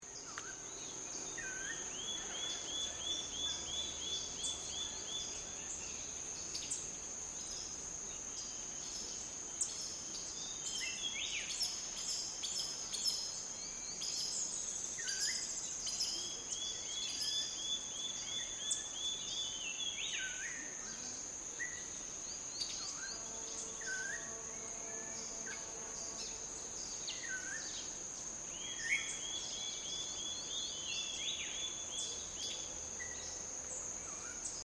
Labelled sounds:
Rufous-tailed Jacamar (Galbula ruficauda)
- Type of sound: call
- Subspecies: melanogenia
- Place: Lancetilla Botanical Garden access road, about 300 m from the highway., Honduras
- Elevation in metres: 30
- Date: 2014-03-14 08:30
- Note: Jacamar sings (calls) three times, each time with 9-12 quickly repeated whistles on same pitch, slowing slightly at end. Habitat cacao plantation. More recordings of this jacamar will be uploaded to XC